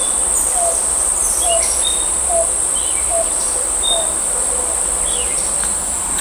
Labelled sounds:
Yellow-billed Cuckoo (Coccyzus americanus)
- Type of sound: call
- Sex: female
- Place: Hassayampa River Preserve, Wickenburg, Maricopa County, Arizona, United States
- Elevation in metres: 600
- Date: 2017-08-22 17:30
- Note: Recent research indicates female YBCU are the ones that give "coo" calls (Diane Tracy, Shannon McNeil [Southern Sierra Research Station]). Amplification, high pass filter used in Audacity. Same bird as XC461311, XC461312, XC461313, and XC461321